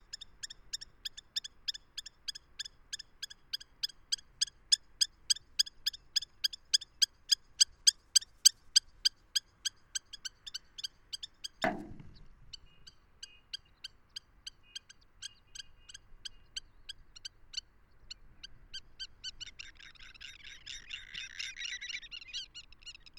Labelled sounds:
Spur-winged Lapwing (Vanellus spinosus)
- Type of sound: alarm call, flight call
- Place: Hof HaCarmel (near Atlit), Hadera, Haifa District, Israel
- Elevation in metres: 0
- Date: 2019-03-24 18:00